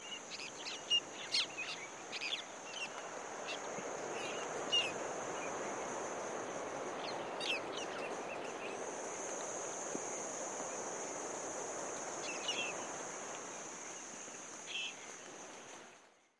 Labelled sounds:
African River Martin (Pseudochelidon eurystomina)
- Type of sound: flight call
- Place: Pointe Pongara, Komo-Mondah, Estuaire, Gabon
- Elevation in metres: 10
- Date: 2022-10-22 11:00